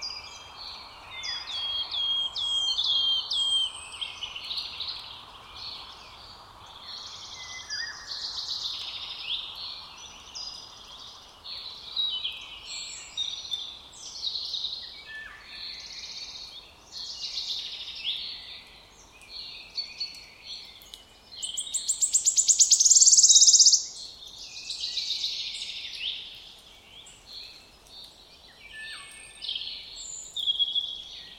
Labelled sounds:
Wood Warbler (Phylloscopus sibilatrix)
- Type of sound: song